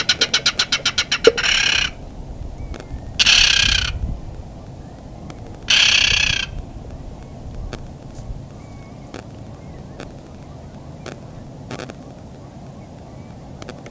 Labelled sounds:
Ridgway's Rail (Rallus obsoletus)
- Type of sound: call
- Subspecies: obsoletus
- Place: Milton Road, Napa County, California, United States
- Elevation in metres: 0
- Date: 2017-02-26 07:30